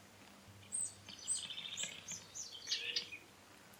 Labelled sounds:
Reddish Hermit (Phaethornis ruber)
- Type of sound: song
- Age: adult
- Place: Parque Estadual Altamiro de Moura Pacheco, Goianápolis, Goiás, Brazil
- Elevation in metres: 800
- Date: 2022-08-19 11:03